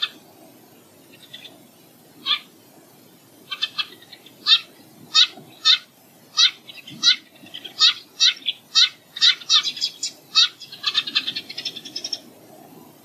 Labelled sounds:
Eurasian Tree Sparrow (Passer montanus)